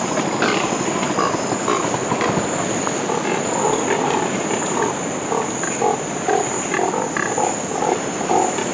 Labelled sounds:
Neotropic Cormorant (Nannopterum brasilianum)
- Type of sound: call
- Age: adult
- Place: Bragança, Para, Brazil
- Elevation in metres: 10
- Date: 2023-07-02 06:30